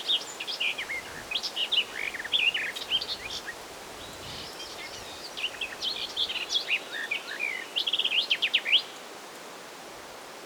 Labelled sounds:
Garden Warbler (Sylvia borin)